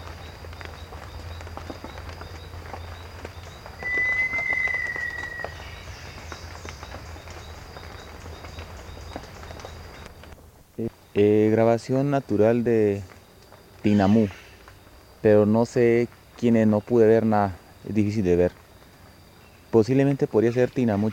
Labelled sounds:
Little Tinamou (Crypturellus soui)
- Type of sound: song